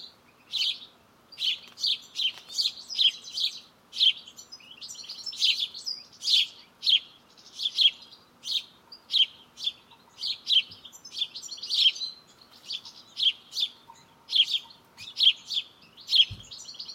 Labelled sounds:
House Sparrow (Passer domesticus)